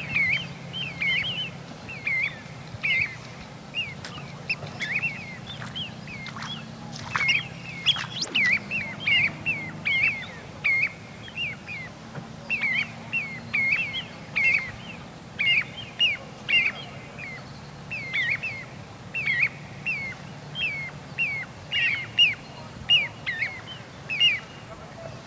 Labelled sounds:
Little Ringed Plover (Charadrius dubius)
- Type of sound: call